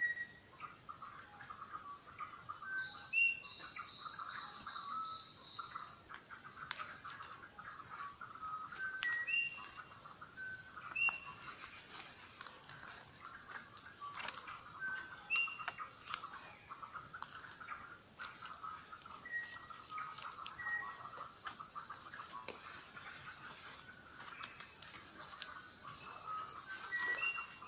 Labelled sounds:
Song Wren (Cyphorhinus phaeocephalus)